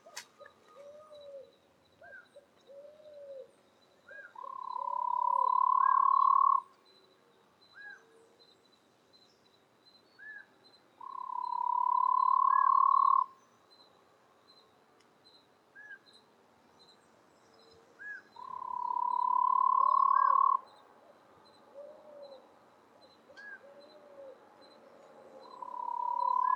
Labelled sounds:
White-breasted Tapaculo (Eleoscytalopus indigoticus)
- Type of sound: song